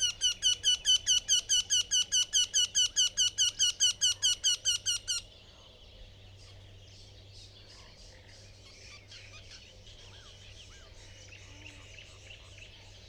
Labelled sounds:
Eurasian Wryneck (Jynx torquilla)
- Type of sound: song